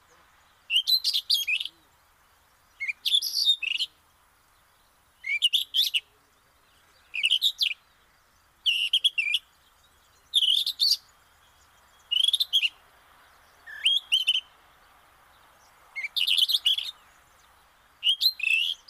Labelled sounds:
Rufous-tailed Scrub Robin (Cercotrichas galactotes)
- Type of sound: song